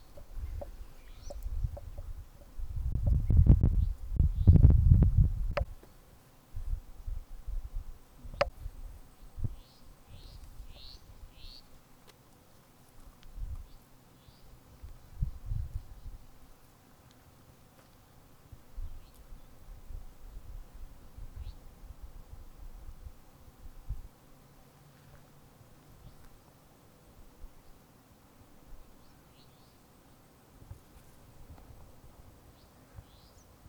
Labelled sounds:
Pale Batis (Batis soror)
- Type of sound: call